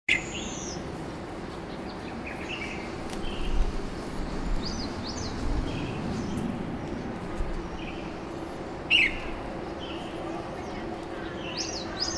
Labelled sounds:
Hume's Leaf Warbler (Phylloscopus humei)
- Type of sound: call, song
- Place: 昆明动物博物馆, Kunming, Yunnan, China
- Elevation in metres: 1900
- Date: 2023-04-17 07:35